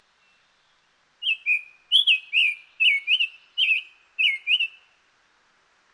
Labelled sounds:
Summer Tanager (Piranga rubra)
- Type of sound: song
- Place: Brewster State Forest, Brewster, Barnstable County, Massachusetts, United States
- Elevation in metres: 30
- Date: 2010-06-29
- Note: This out of range bird has been singing in the same area for 3 years